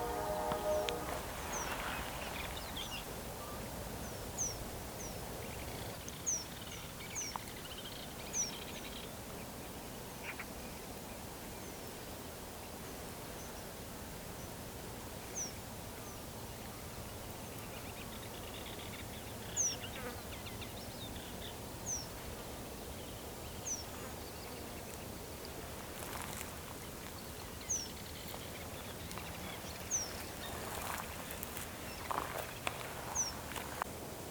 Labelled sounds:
White-crowned Penduline Tit (Remiz coronatus)
- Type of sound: call